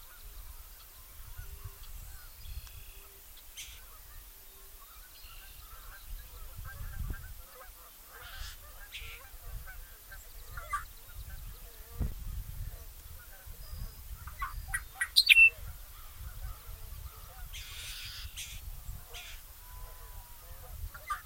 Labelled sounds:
Bobolink (Dolichonyx oryzivorus)
- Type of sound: song